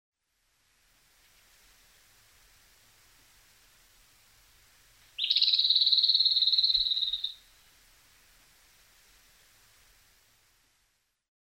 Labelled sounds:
Striped Woodpecker (Veniliornis lignarius)
- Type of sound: call
- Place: Lago Paimun (cerca de Avila), Parque Nacional Lanin, Neuquen, Argentina
- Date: 2002-01-22